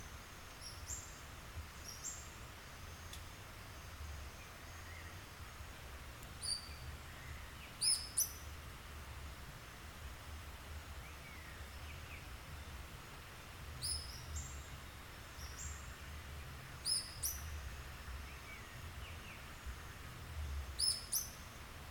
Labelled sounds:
Yellow-olive Flatbill (Tolmomyias sulphurescens)
- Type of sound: song
- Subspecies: mixtus
- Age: adult
- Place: Tapete verde - Parauapebas, Pará, Brazil
- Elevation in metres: 170
- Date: 2023-09-12 6:06
- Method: in the hand